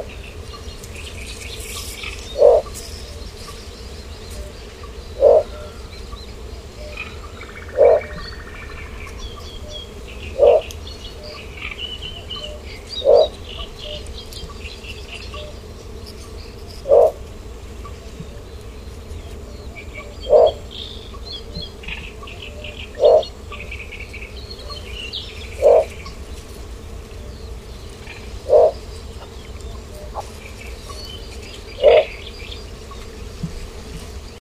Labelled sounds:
Little Bittern (Ixobrychus minutus)
- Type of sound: song